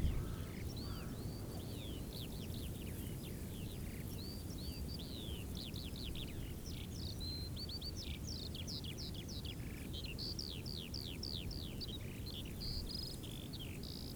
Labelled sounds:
Eurasian Skylark (Alauda arvensis)
- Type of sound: song